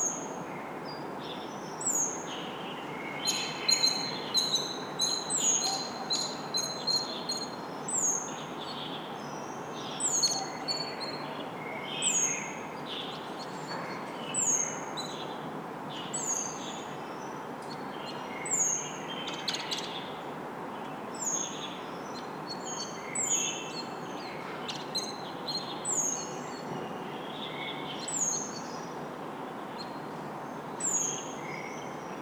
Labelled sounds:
Chinese Blackbird (Turdus mandarinus)